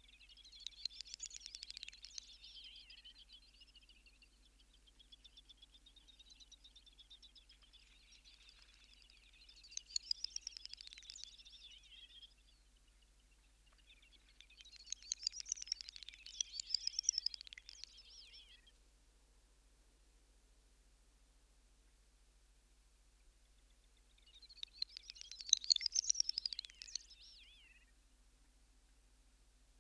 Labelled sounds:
Great Snipe (Gallinago media)